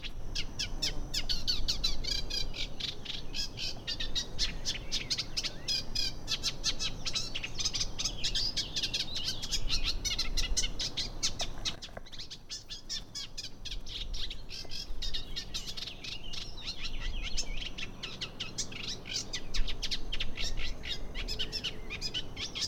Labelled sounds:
Eurasian Reed Warbler (Acrocephalus scirpaceus)
- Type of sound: song
- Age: adult
- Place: Vasche di Maccarese, Città Metropolitana di Roma, Lazio, Italy
- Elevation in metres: 0
- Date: 2021-07-14 07:00